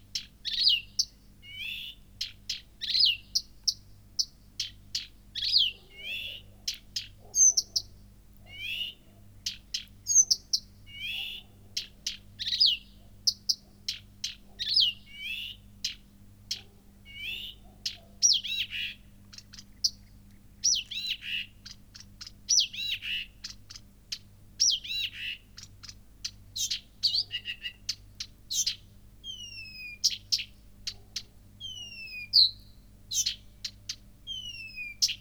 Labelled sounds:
Blyth's Reed Warbler (Acrocephalus dumetorum)